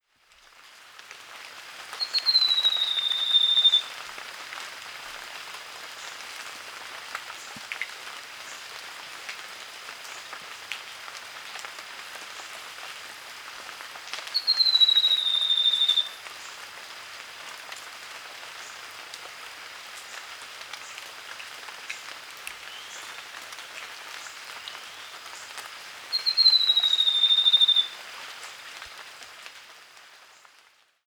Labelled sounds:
Grey-throated Babbler (Stachyris nigriceps)
- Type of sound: song
- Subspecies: davisoni
- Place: Telecom loop. Fraser's Hill (Bukit Fraser), Pahang, Malaysia
- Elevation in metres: 1300
- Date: 2017-01-20 17:52